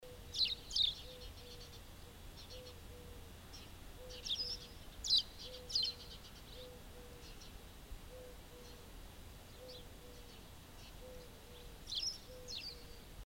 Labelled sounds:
Spanish Sparrow (Passer hispaniolensis)
- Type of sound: call
- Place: Barragem do Roxo, Beja, Portugal
- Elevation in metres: 150
- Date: 2016-09-17 00:00
- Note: Equipment: Olympus WS-822 digital recorder with Audio-technica ATR 6550 shotgun